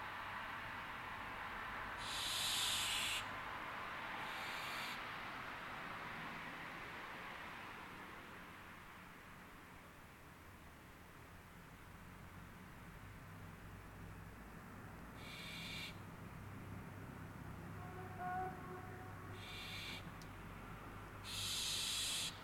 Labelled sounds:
Western Barn Owl (Tyto alba)